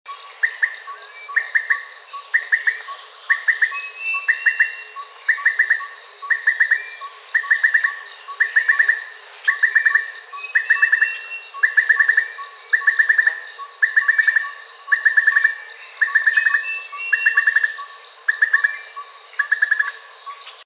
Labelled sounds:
Speckled Tinkerbird (Pogoniulus scolopaceus)
- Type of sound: song
- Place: Bunyaruguru (near Rubirizi), Bushenyi, Western Region, Uganda
- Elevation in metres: 1100
- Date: 2012-09-03 08:30